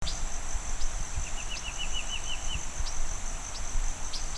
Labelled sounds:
Yellow-cheeked Becard (Pachyramphus xanthogenys)
- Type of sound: song
- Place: Ramal Seringal Cachoeira, Xapuri, Acre, Brazil
- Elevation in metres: 260
- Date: 2013-06-22 08:30